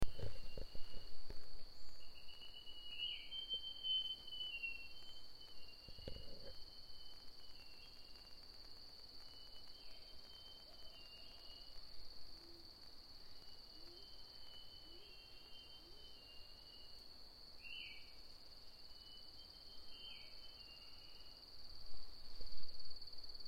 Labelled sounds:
Rusty Mouse-warbler (Origma murina)
- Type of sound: song
- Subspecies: murina
- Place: Menyambouw, Pegunungan Arfak, Papua Barat, Indonesia
- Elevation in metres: 1400
- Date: 2018-11-23 06:46
- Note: Recording not modified. Tropical mountainous rainforest